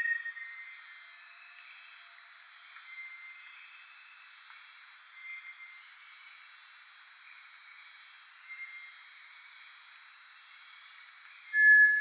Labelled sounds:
Bartlett's Tinamou (Crypturellus bartletti)
- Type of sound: song